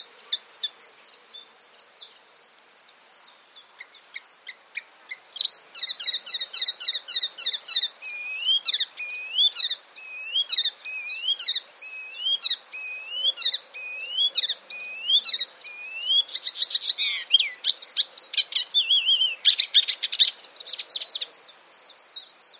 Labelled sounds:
Icterine Warbler (Hippolais icterina)
- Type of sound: song